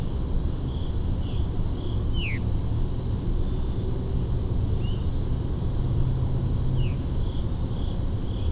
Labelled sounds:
Veery (Catharus fuscescens)
- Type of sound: nocturnal flight call
- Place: Elkins Park, PA, United States
- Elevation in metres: 60
- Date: 2023-09-20 05:12